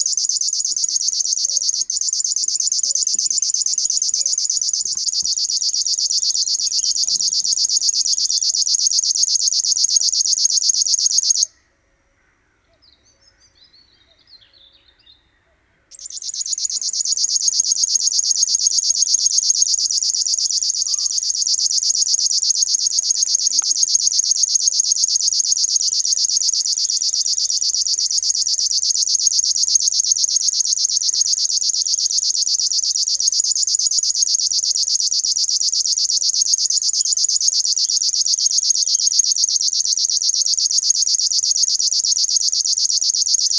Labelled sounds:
River Warbler (Locustella fluviatilis)
- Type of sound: song